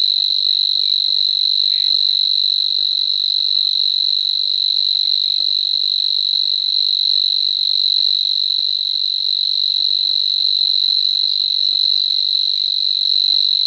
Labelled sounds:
Savi's Warbler (Locustella luscinioides)
- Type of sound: song